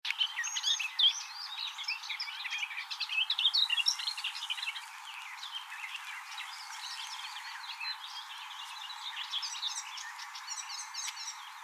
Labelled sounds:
Booted Warbler (Iduna caligata)
- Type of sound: song
- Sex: male
- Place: Jastarnia, Puck County, Pomeranian Voivodeship, Poland
- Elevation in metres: 0
- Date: 2013-05-27 09:30
- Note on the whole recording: First for Poland!